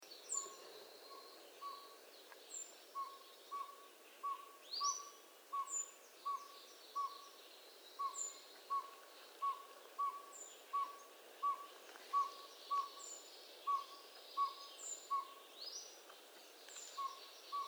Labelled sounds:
Mountain Pygmy Owl (Glaucidium gnoma)
- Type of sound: call
- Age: adult
- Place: West Turkey Creek, Chiricahua Mtns, Cochise County, Arizona, United States
- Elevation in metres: 1900
- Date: 2020-07-01 05:49
- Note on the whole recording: seen in the area much later; in response to playback